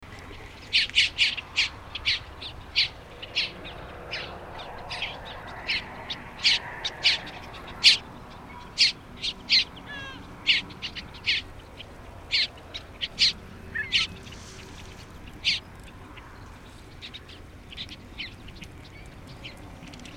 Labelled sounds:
Tricolored Blackbird (Agelaius tricolor)
- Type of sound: call
- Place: Algoma Road, Klamath Falls, Klamath Co., Oregon, United States
- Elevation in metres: 1300
- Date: 2013-07-18 10:00
- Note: natural vocalizations; calls from a flock of about 20 birds flying from an agricultural field to a large juniper at the edge of brushy habitat. The vast majority, if not all, of this flock was Tricolored; in over an hour of observation I didn't see any Red-winged in the flock